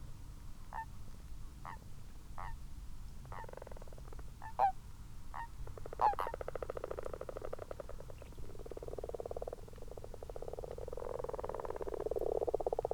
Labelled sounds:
Common Frog (Rana temporaria)
- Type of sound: advertisement call